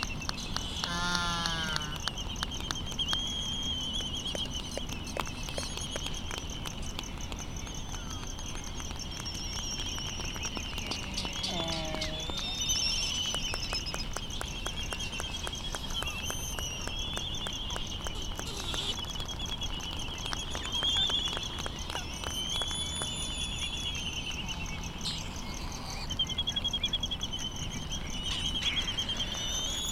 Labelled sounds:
Laysan Albatross (Phoebastria immutabilis)